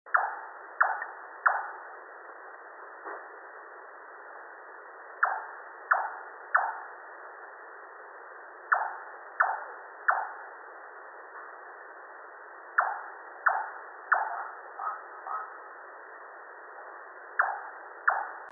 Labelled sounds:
Large-tailed Nightjar (Caprimulgus macrurus)
- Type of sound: song
- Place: Ban Krang, Kaengkrachan NP, Thailand
- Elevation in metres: 320
- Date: 2017-11-02 21:30